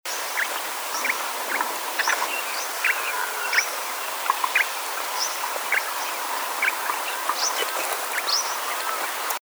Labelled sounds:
Rufous-tailed Lark (Ammomanes phoenicura)
- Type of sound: flight call
- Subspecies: phoenicura
- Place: north of Bhuj, Kutch, Gujarat (approx location), India
- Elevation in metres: 70
- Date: 2014-01-21 10:57